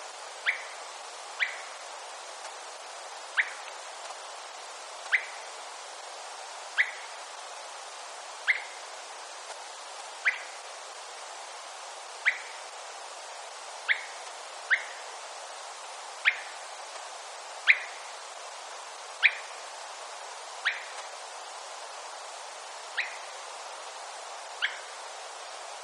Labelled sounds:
Swainson's Thrush (Catharus ustulatus)
- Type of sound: call